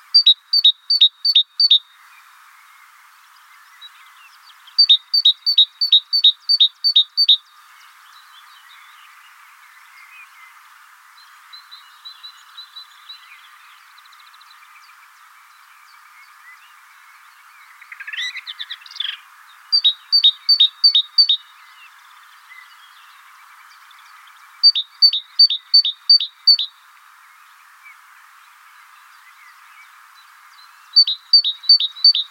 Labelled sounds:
Great Tit (Parus major)
- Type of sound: song